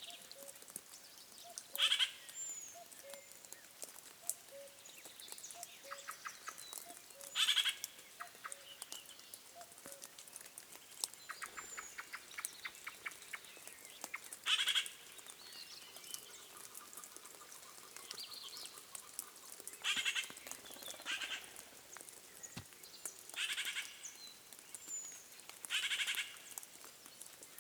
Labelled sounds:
White-winged Grosbeak (Mycerobas carnipes)
- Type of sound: call